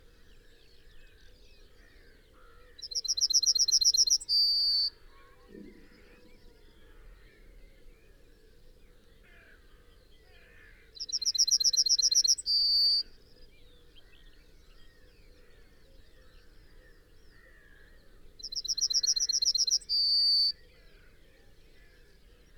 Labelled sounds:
Yellowhammer (Emberiza citrinella)
- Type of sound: song
- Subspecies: citrinella
- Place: Ryedale District, (near Helperthorpe), North Yorkshire, England, United Kingdom
- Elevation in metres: 90
- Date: 2019-06-02 05:35